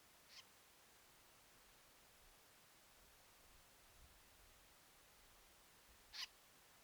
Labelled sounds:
Common Snipe (Gallinago gallinago)
- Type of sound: flight call, nocturnal flight call
- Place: Ouessant, Finistère, Bretagne, France
- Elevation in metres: 50
- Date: 2018-10-24 23:20